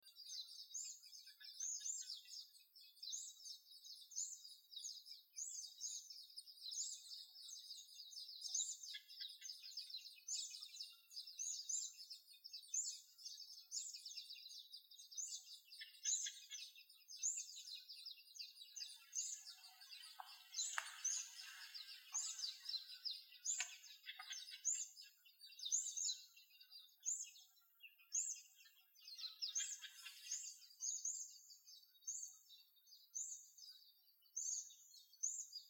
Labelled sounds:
Olive-backed Sunbird (Cinnyris jugularis)
- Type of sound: call
- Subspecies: plateni
- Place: Rumbarumba, South East Sulawesi, Indonesia
- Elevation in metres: 0
- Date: 2007-08-19 07:00
- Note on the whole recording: Interference from Sulawesi Babbler